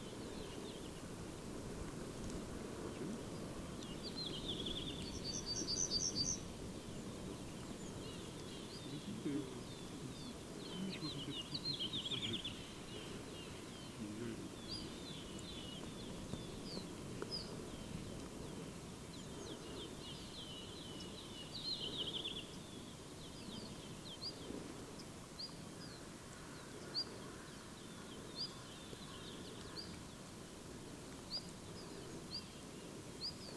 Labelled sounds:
Pine Bunting (Emberiza leucocephalos)
- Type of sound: song